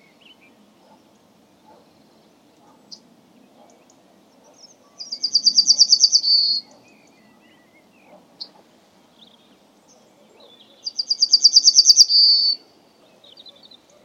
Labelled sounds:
Yellowhammer (Emberiza citrinella)